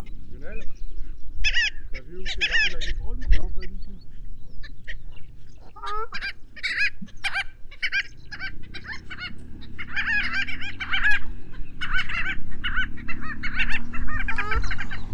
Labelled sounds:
Gull-billed Tern (Gelochelidon nilotica)
- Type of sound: call, flight call
- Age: adult
- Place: Galutuin Bayshing, Bayandelger, Töv, Mongolia
- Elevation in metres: 1300
- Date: 2023-05-23 09:33